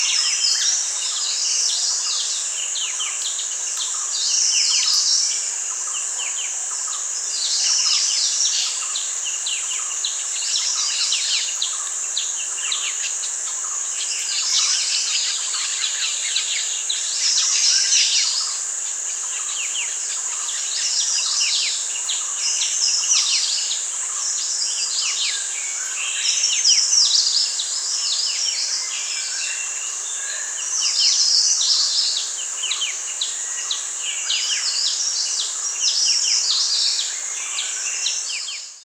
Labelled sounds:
Kloss's Leaf Warbler (Phylloscopus ogilviegranti)
- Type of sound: subsong
- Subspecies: klossi
- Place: Ho Tuyen Lam, Da Lat, Vietnam
- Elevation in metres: 1400
- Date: 2024-01-04 16:30